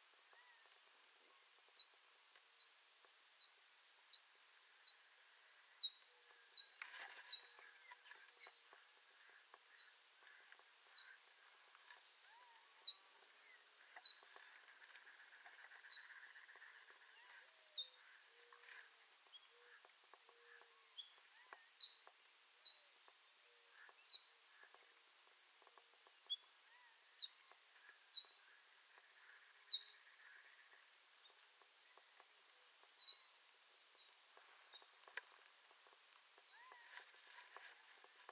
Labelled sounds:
Abert's Towhee (Melozone aberti)